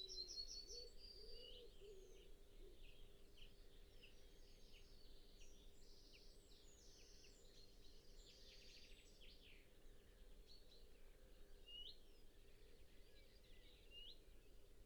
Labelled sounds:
Willow Warbler (Phylloscopus trochilus)